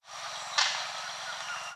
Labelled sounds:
Black-throated Toucanet (Aulacorhynchus atrogularis)
- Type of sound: call
- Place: Pantiacolla Lodge, Madre de Dios, Peru
- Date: 2009-07-27 08:00
- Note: ID certainty 100%. (Archiv. tape 545 side A track 43 seq. A)